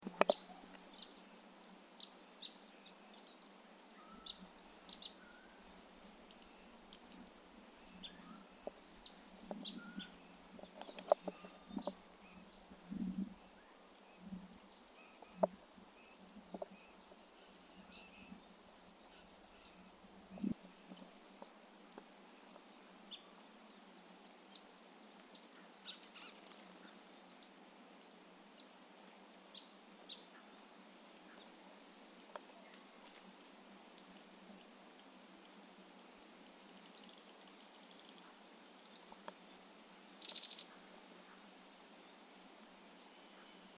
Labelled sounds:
Opal-rumped Tanager (Tangara velia)
- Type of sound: call
- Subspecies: cyanomelas
- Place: Estação Veracruz, Porto Seguro, BA, Brazil
- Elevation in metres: 70
- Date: 2013-05-15 06:30
- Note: FNJV 30102 - Casa da Floresta